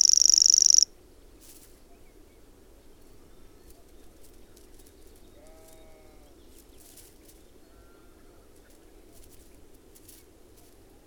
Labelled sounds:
Common Grasshopper Warbler (Locustella naevia)
- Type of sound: song